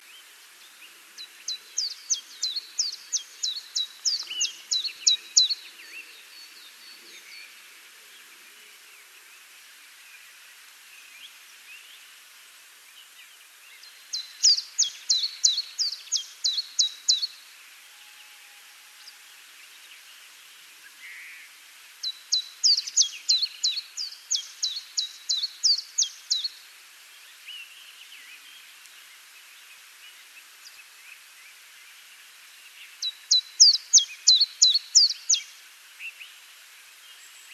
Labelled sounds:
Common Chiffchaff (Phylloscopus collybita)
- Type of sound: song
- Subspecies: collybita
- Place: Les Sagnes, France
- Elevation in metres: 1000
- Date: 2011-04-14 08:30